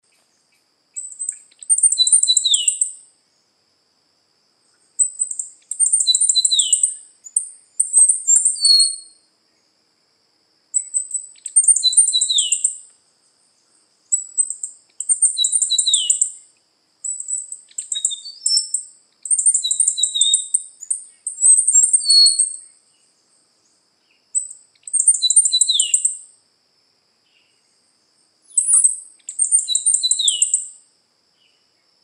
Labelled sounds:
White-striped Warbler (Myiothlypis leucophrys)
- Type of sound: song
- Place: Córrego Bebedouro, Patrocínio, Minas Gerais state, Brazil
- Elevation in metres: 1000
- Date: 2012-03-24 09:42